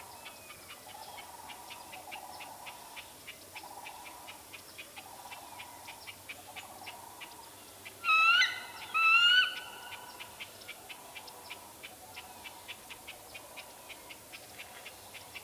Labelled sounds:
Bald Eagle (Haliaeetus leucocephalus)